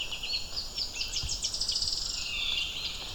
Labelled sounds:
Ash-winged Antwren (Euchrepomis spodioptila)
- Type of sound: song
- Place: Iracema falls, Presidente Figueiredo, Amazonas, Brazil
- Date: 2006-07-17 08:30
- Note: ID certainty 100%. (Archiv. tape 391 side A track 36 seq. C)